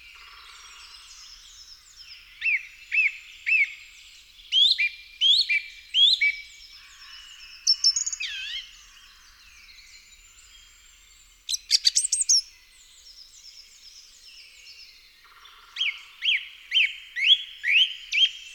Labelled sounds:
Song Thrush (Turdus philomelos)
- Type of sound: song